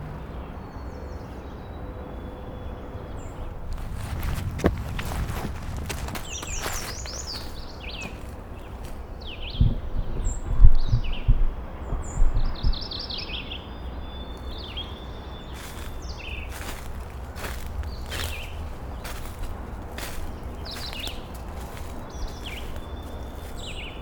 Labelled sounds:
White-throated Sparrow (Zonotrichia albicollis)
- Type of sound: song